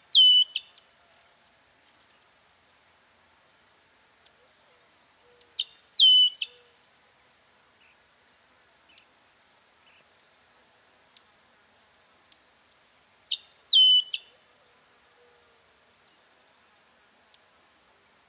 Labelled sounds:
Rufous-winged Sparrow (Peucaea carpalis)
- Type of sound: song